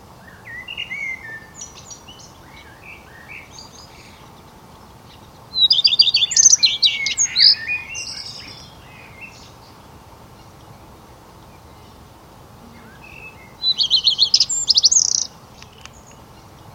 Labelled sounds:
Common Redstart (Phoenicurus phoenicurus)
- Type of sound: song